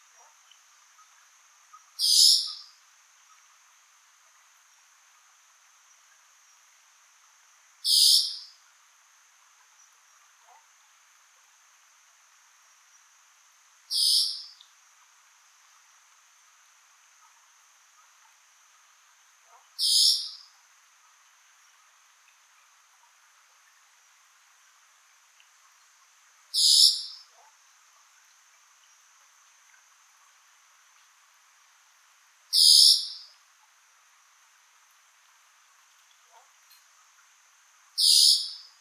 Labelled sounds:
Blue Whistling Thrush (Myophonus caeruleus)
- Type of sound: call
- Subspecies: eugenei
- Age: adult
- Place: Mu Si, Pak Chong District, Nakhon Ratchasima, Thailand
- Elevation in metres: 650
- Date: 2024-02-06 14:23